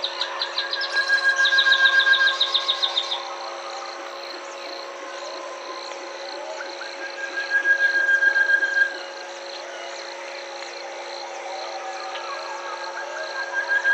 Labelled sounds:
Shining Flycatcher (Myiagra alecto)
- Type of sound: song